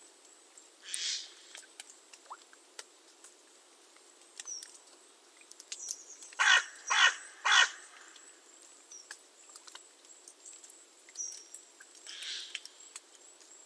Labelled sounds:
Hooded Crow (Corvus cornix)
- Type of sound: call